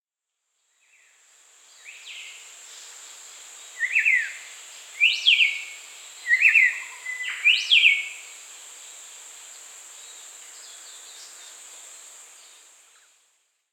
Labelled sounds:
Black-faced Monarch (Monarcha melanopsis)
- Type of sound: song
- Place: Julatten, Mareeba Shire, Queensland, Australia
- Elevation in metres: 440
- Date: 2017-01-19 17:00